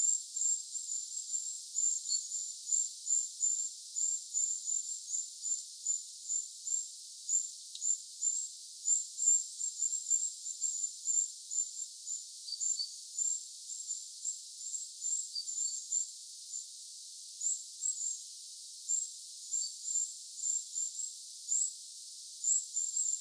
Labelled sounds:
Goldcrest (Regulus regulus)
- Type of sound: call